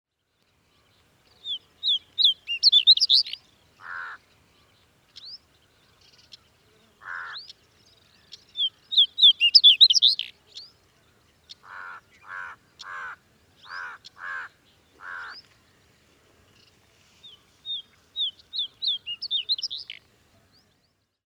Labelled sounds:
Pied Bush Chat (Saxicola caprata)
- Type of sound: song
- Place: Hessaraghatta Kere, Karnataka, India
- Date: 2019-04-03 6:12